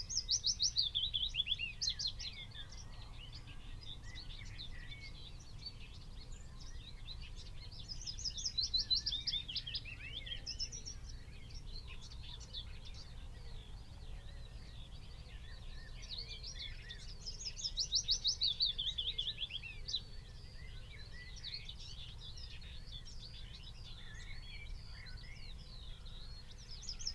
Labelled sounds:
Willow Warbler (Phylloscopus trochilus)
- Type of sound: song